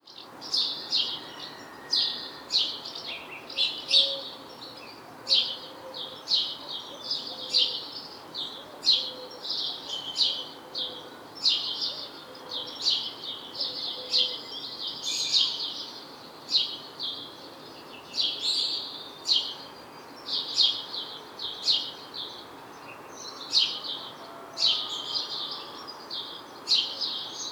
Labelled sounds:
House Sparrow (Passer domesticus)
- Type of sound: call
- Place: Santa Maria, Mato Santo Espírito(near Tavira), Tavira, Faro, Portugal
- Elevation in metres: 30
- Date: 2020-02-24 07:39